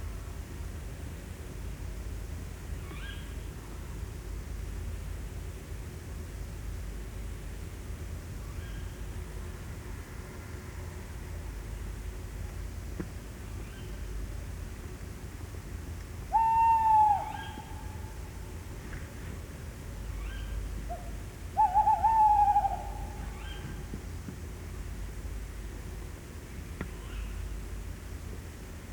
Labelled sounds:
Tawny Owl (Strix aluco)